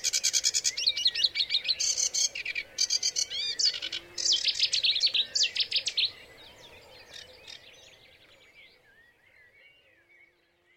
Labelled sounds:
Sedge Warbler (Acrocephalus schoenobaenus)
- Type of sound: song